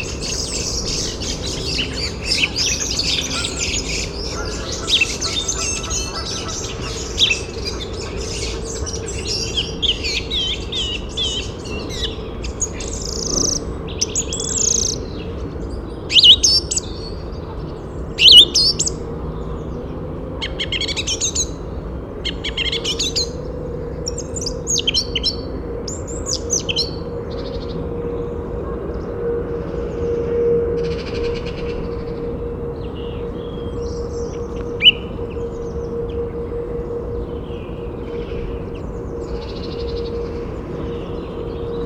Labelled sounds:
Song Thrush (Turdus philomelos)